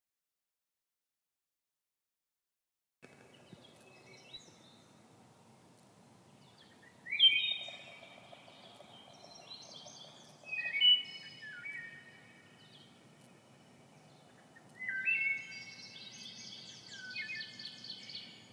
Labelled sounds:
Wood Thrush (Hylocichla mustelina)
- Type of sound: song
- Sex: male
- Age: adult
- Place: Town of Busti (near Jamestown), Chautauqua County, New York, United States
- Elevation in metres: 480
- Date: 2020-05-08 06:30
- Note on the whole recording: Normalized to -3db. High Pass filter at 250hz & Noise Reduction. Background Species: Red-bellied Woodpecker, Ovenbird, Chestnut-sided Warbler